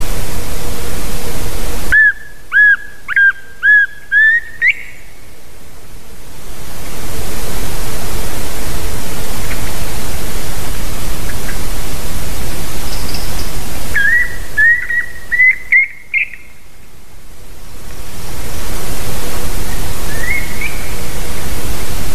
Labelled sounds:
Eurasian Pygmy Owl (Glaucidium passerinum)
- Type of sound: call
- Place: Vecpils pagasts, Durbe Municipality, Latvia
- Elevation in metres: 70
- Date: 2019-08-25 05:36